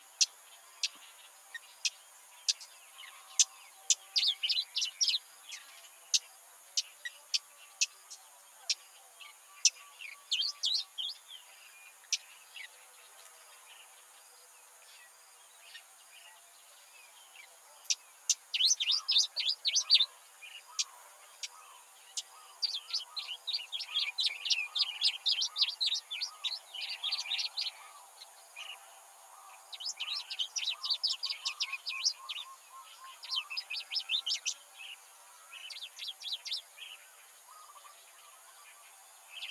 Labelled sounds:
Dusky Warbler (Phylloscopus fuscatus)
- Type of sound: song, subsong
- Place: Phnom Krom rice fields, Cambodia
- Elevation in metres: 10
- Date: 2024-03-29 09:00